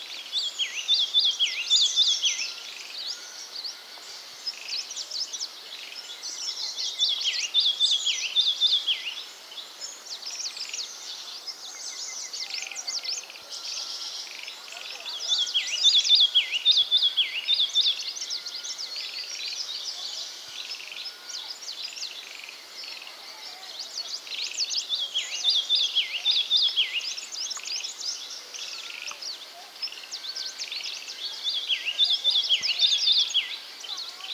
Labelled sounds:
Yellow-cheeked Tit (Machlolophus spilonotus)
- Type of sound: song
- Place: Doi Inthanon National Park, Summit, Thailand
- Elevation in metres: 2500
- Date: 2014-03-04 07:00